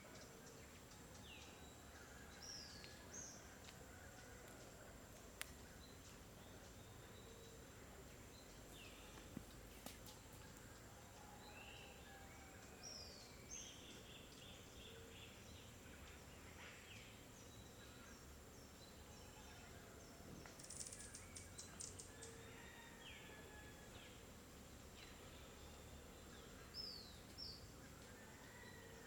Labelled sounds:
Ruddy-tailed Flycatcher (Terenotriccus erythrurus)
- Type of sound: song
- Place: Colosó, Sucre, Colombia
- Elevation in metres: 140
- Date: 2017-02-25 14:00